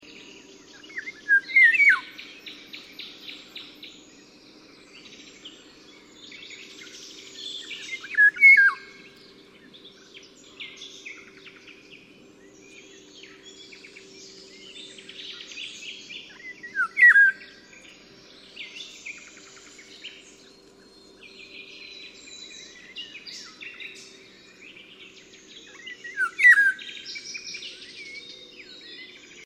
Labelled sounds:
Eurasian Golden Oriole (Oriolus oriolus)
- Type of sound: song
- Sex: male
- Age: adult
- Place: Abrera, El Baix Llobregat, Catalunya, Spain
- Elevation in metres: 100
- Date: 2022-05-14 10:00